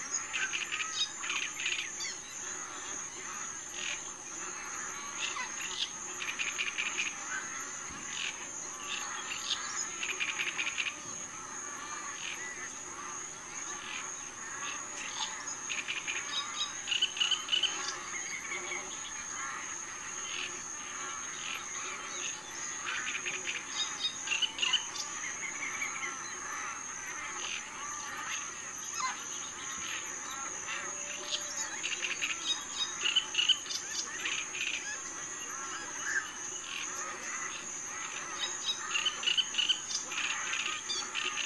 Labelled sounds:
Great Reed Warbler (Acrocephalus arundinaceus)
- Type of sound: song
- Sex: male
- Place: Montsià (near Els Muntells), Tarragona, Catalunya, Spain
- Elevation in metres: 0
- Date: 2022-05-19 20:00